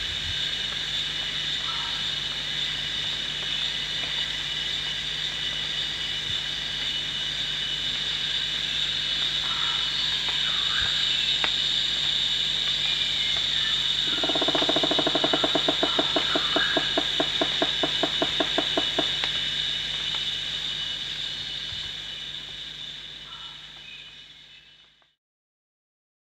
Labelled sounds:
Rufous Woodpecker (Micropternus brachyurus)
- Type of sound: drumming